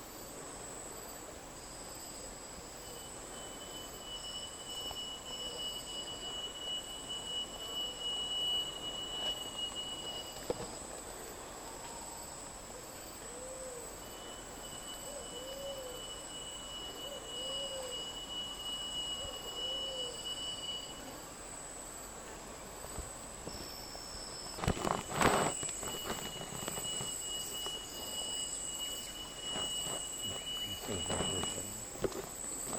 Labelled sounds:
Blue Jewel-babbler (Ptilorrhoa caerulescens)
- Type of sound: song